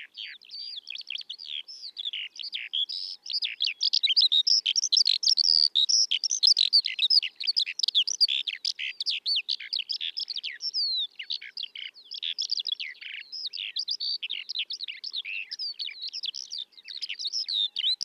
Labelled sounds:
Eurasian Skylark (Alauda arvensis)
- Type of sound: song